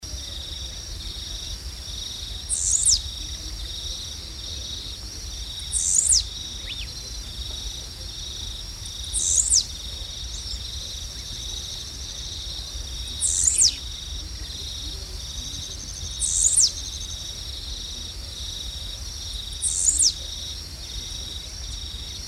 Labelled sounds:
Blue-black Grassquit (Volatinia jacarina)
- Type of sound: song
- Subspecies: splendens
- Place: Zamora-Chinchipe: SE Zumba: turnoff to Chito on La Chonta - El Chorro road, Ecuador
- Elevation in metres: 1150
- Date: 2003-02-08